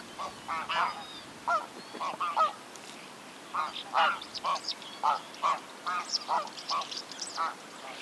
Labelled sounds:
Greylag Goose (Anser anser)
- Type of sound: call
- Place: Arrondissement de Cherbourg (near Sainte-Marie-du-Mont), Manche, Normandy, France
- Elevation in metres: 0
- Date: 2021-12-12 11:30